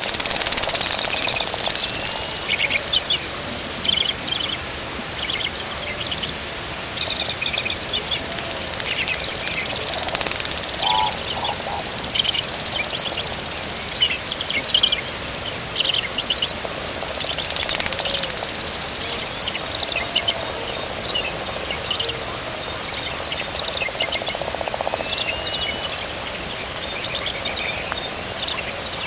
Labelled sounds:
Melodious Lark (Mirafra cheniana)
- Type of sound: song